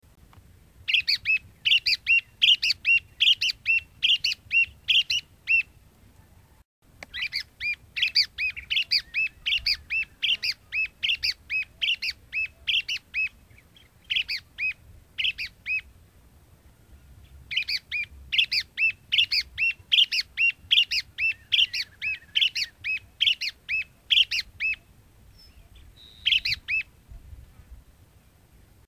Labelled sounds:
Lesser Wagtail-Tyrant (Stigmatura napensis)
- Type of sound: song
- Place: Caatinga da Serra Alta - Mata grande - Alagoas - Brasil, Brazil
- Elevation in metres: 400
- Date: 2012-08-03 7:40
- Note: papa moscas do sertão